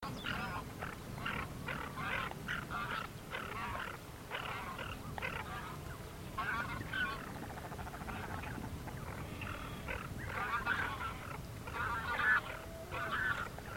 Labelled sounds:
Ferruginous Duck (Aythya nyroca)
- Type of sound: call
- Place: Bayankhongor, Mongolia
- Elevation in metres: 1200
- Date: 2017-05-25 09:00